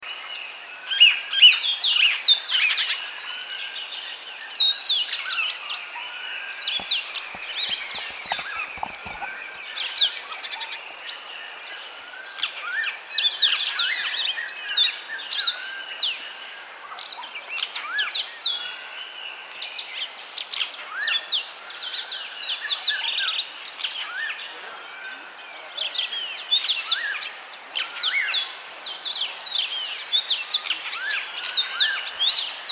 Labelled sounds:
Yellow-fronted Canary (Crithagra mozambica)
- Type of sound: call, song, single call note
- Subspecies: mozambica
- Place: Malawi - Vwaza Marsh NP, north entrance, nr Rumphi, Northern Region, Malawi
- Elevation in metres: 1200
- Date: 2015-11-30 06:53